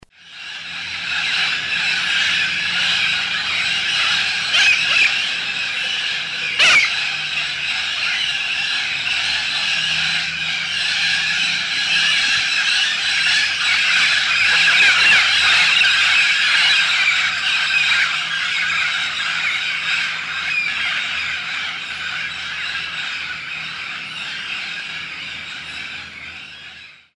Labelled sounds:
Tucuman Amazon (Amazona tucumana)
- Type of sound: call
- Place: Jujuy: PN Calilegua, monolith, Argentina
- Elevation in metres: 1700
- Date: 2000-01-25 16:00
- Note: Tape ref. (A 630-660)